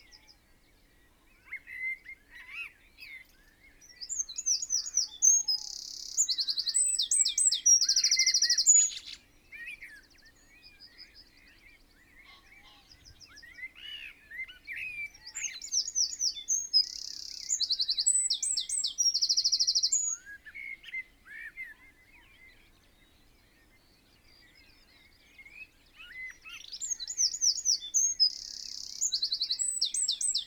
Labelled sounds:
Eurasian Wren (Troglodytes troglodytes)
- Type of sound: song